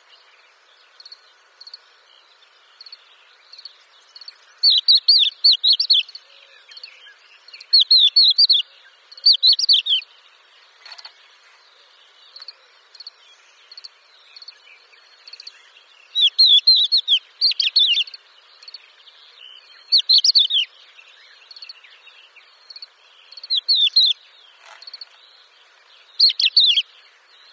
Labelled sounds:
Crested Lark (Galerida cristata)